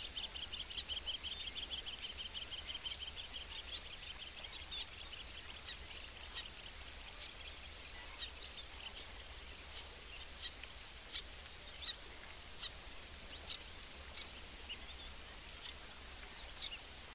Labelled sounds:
Little Tern (Sternula albifrons)